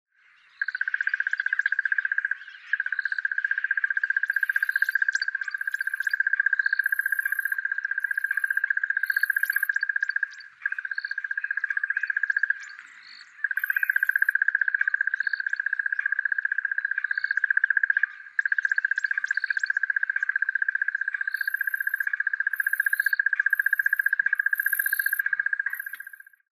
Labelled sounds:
Crested Barbet (Trachyphonus vaillantii)
- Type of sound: song
- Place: Pretoriuskop area, Kruger National Park, Mpumalanga, South Africa
- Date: 2013-02-14 08:00